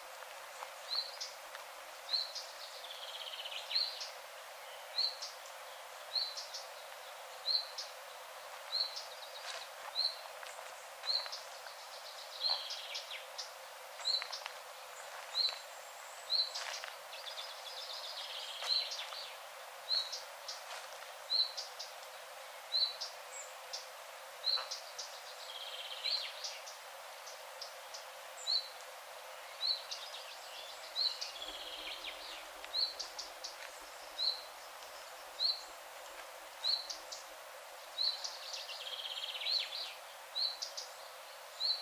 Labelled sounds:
Common Redstart (Phoenicurus phoenicurus)
- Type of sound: call